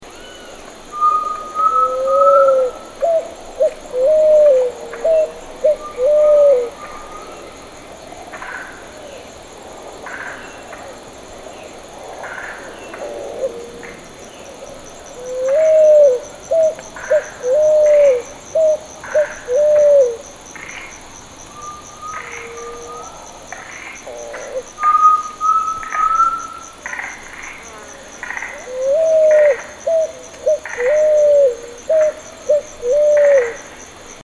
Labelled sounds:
Picazuro Pigeon (Patagioenas picazuro)
- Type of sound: canto
- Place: Fazenda Praia Alta, Lagoa da Confusao-TO, Tocantins, Brazil
- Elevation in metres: 180
- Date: 2016-03-10 18:05